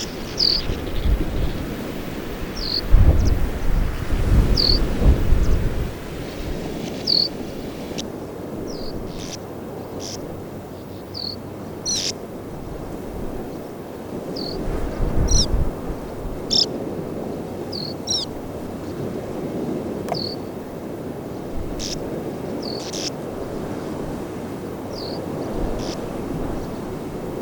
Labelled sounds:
Eurasian Skylark (Alauda arvensis)
- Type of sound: call
- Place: Gedser Odde, Gedser Point, most southern point of Scandinavia, Denmark
- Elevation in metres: 8
- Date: 2014-07-19 12:30